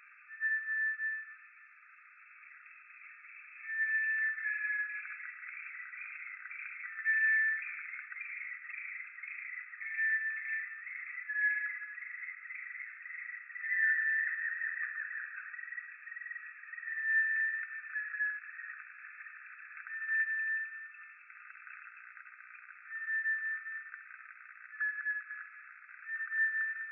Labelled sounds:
Cinereous Tinamou (Crypturellus cinereus)